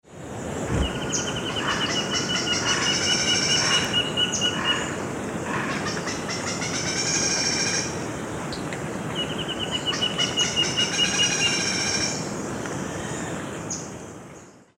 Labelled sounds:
Narino Tapaculo (Scytalopus vicinior)
- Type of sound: song
- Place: Carchi: El Corazón, Reserva Cerro Golondrinas, Ecuador
- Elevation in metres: 2200
- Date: 1996-05-28 06:00